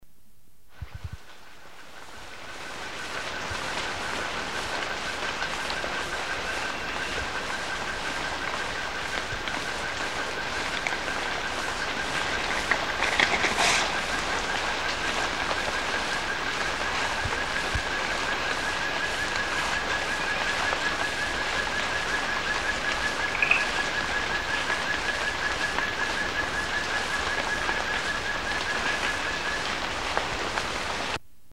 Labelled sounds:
Barred Antthrush (Chamaeza mollissima)
- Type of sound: song
- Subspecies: mollissima
- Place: Entre La Romelia y El Planchon (PNN Munchique), Charguayaco, Vereda La Romelia, Mpio El Tambo, Cauca, Colombia
- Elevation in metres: 2300
- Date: 2000-09-27